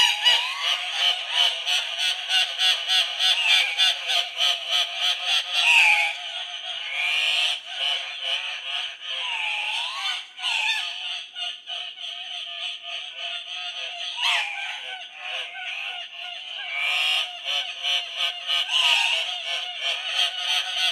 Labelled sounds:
Andean Cock-of-the-rock (Rupicola peruvianus)